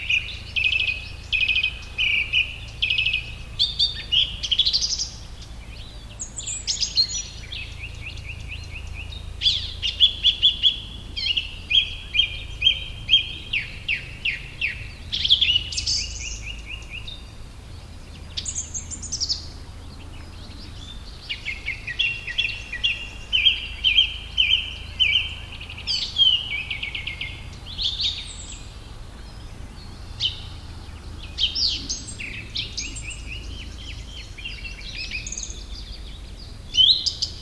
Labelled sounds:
Song Thrush (Turdus philomelos)
- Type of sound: song